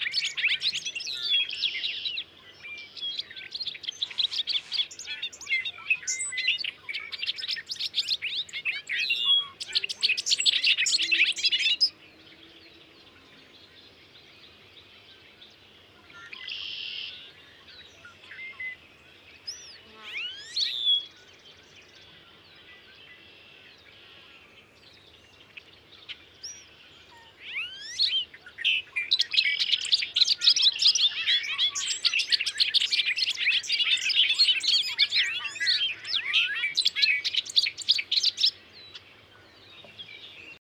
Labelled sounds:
Bobolink (Dolichonyx oryzivorus)
- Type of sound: song